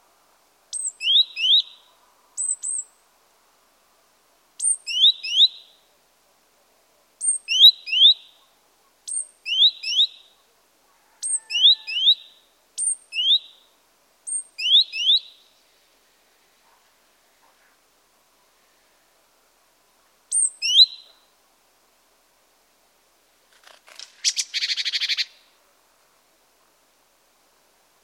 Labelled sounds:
Great Tit (Parus major)